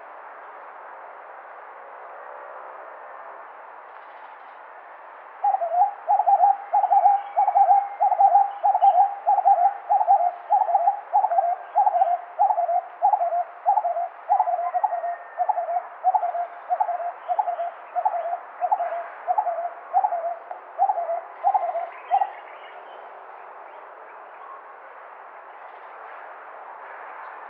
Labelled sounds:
Vinaceous Dove (Streptopelia vinacea)
- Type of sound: song